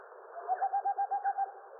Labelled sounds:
Boreal Owl (Aegolius funereus)
- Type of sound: song
- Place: Sainte-Engrâce, Pyrénées-Atlantiques, Aquitaine, France
- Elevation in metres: 1400
- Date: 2017-03-29 20:30